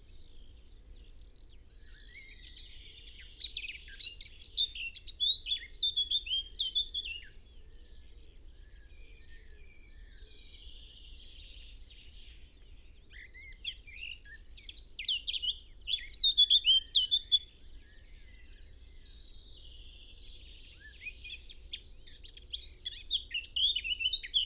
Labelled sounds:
Eurasian Blackcap (Sylvia atricapilla)
- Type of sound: song